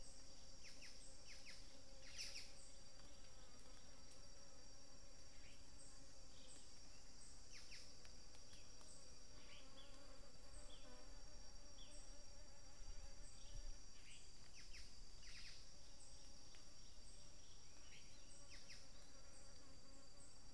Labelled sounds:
Rufous-bellied Helmetshrike (Prionops rufiventris)
- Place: Lompole, Bandundu, Mai-Ndombe, Congo (Democratic Republic)
- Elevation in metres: 360
- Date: 2022-12-13